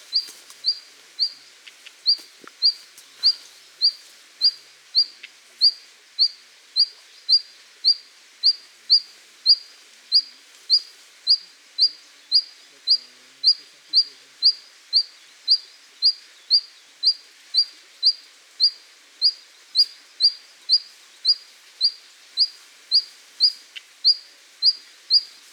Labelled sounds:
Red-flanked Bluetail (Tarsiger cyanurus)